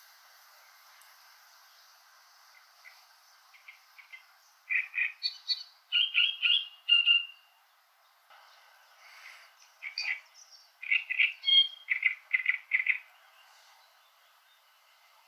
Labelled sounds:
Great Reed Warbler (Acrocephalus arundinaceus)
- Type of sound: song